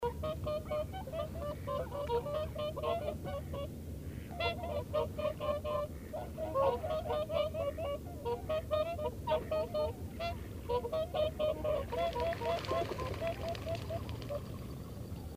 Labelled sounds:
Whooper Swan (Cygnus cygnus)
- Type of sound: call
- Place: Ouse Washes, Cambridgeshire, United Kingdom
- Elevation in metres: 0
- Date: 2010-12-06 12:00